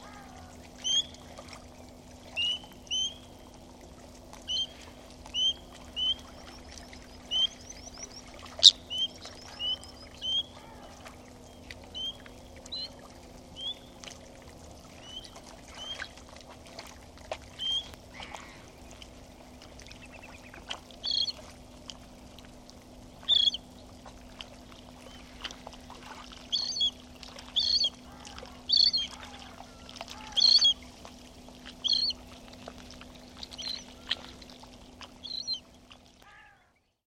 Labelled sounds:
Sandwich Tern (Thalasseus sandvicensis)